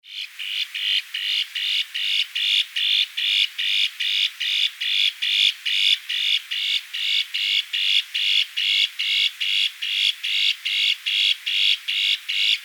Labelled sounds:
Rufous-banded Miner (Geositta rufipennis)
- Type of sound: song
- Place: Uspallata, Mendoza, Argentina
- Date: 2004-02-13